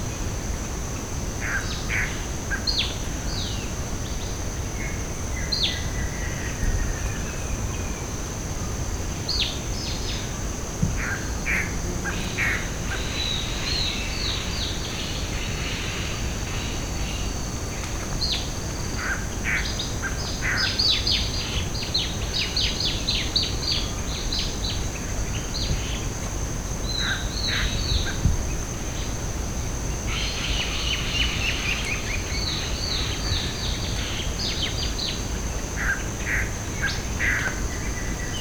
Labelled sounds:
Grey Antbird (Cercomacra cinerascens)
- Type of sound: song